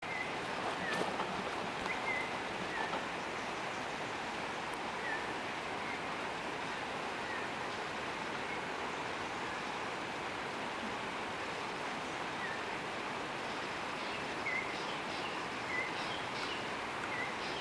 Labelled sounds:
Yellow-backed Oriole (Icterus chrysater)
- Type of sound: song
- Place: Parque Nacional Montecristo, Cantón San Jose Ingenio, Metapan, Santa Ana, El Salvador
- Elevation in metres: 1000
- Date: 2013-08-28 11:11